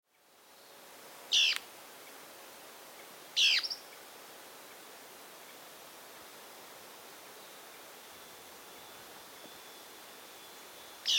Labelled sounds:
Rufous-crowned Elaenia (Elaenia ruficeps)
- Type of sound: call
- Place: Reserve Naturelle de la Trinite, French Guiana
- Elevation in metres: 400
- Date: 2009-10-17